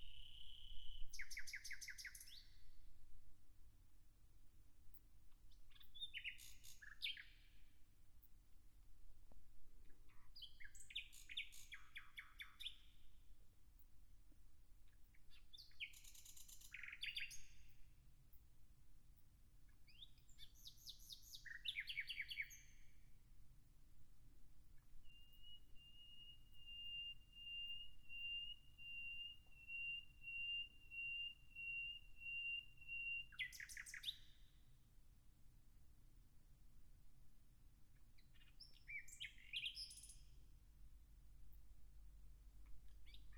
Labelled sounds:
Common Nightingale (Luscinia megarhynchos)
- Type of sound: song